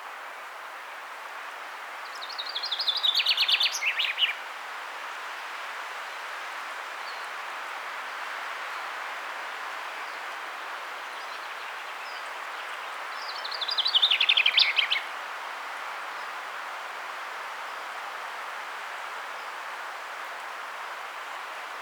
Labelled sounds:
Common Chaffinch (Fringilla coelebs)
- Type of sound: song